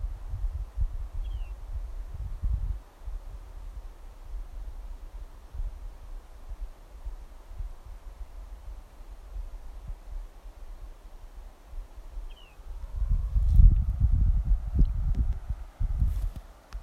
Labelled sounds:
Lapland Longspur (Calcarius lapponicus)
- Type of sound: call